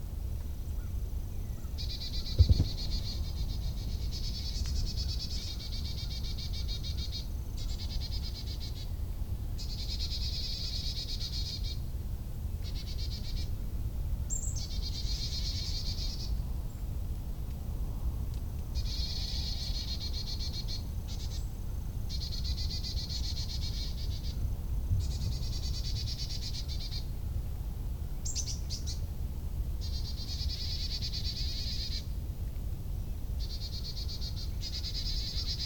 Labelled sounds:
Carolina Chickadee (Poecile carolinensis)
- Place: Dayton, Liberty County, Texas, United States
- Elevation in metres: 0
- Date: 2021-11-08 08:30